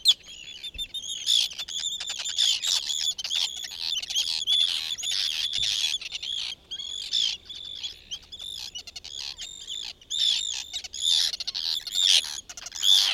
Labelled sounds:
Arctic Tern (Sterna paradisaea)